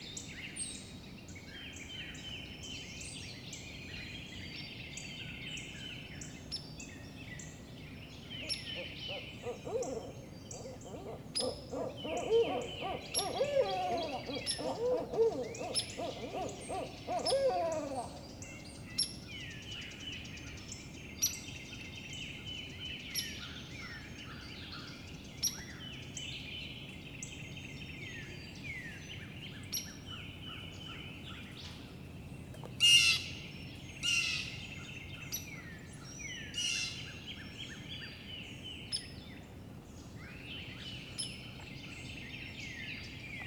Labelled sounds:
Barred Owl (Strix varia)
- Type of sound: call, duet, duet
- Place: 1 (near Mooringsport), Caddo Parish, Louisiana, United States
- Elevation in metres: 60
- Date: 2015-04-05 07:05